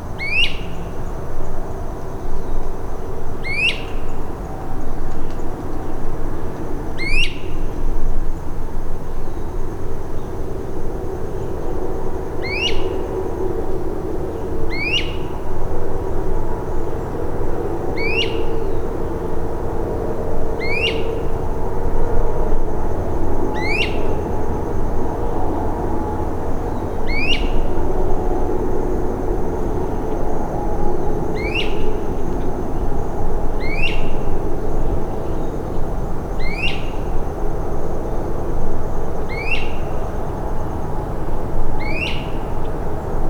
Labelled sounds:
Great Crested Flycatcher (Myiarchus crinitus)
- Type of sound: call